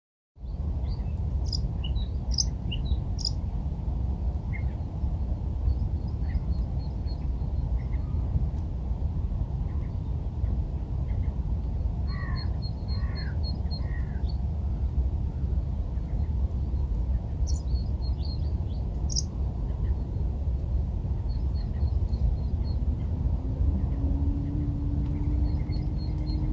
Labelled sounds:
Bluethroat (Luscinia svecica)
- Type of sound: song
- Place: Mortsel Cantincrode (near Mortsel), Antwerp, Flanders, Belgium
- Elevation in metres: 10
- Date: 2020-04-18